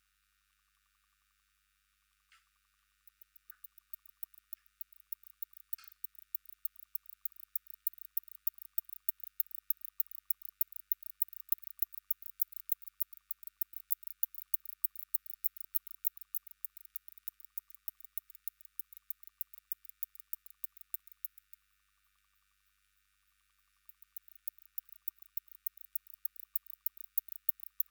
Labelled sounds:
Hvar Saw Bush-cricket (Barbitistes kaltenbachi)
- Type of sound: ? calling song